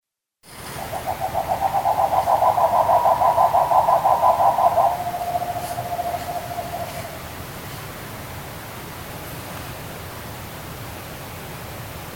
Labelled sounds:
Long-tufted Screech Owl (Megascops sanctaecatarinae)
- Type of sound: song
- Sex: female, male
- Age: adult
- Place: Forestal Belga (Cruce Caballero), San Pedro, Misiones, Argentina
- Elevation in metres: 420
- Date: 2022-08-30 20:00